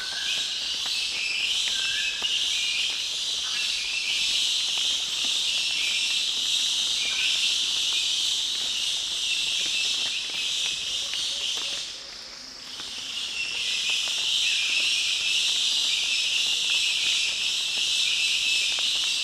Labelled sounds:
Black Lory (Chalcopsitta atra)
- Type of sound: call